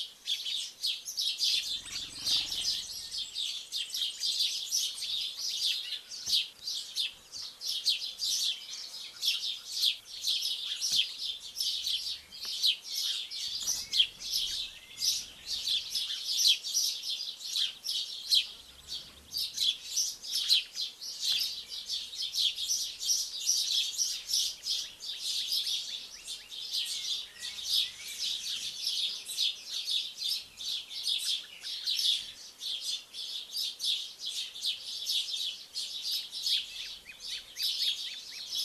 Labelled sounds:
House Sparrow (Passer domesticus)